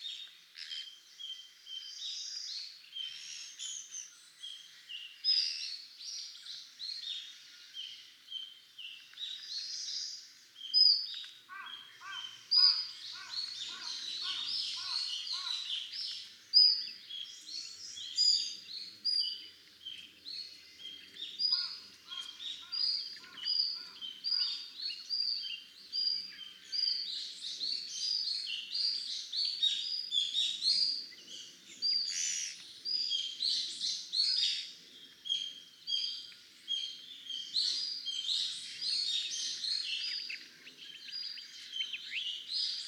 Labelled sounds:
Japanese Pygmy Woodpecker (Yungipicus kizuki)
- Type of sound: call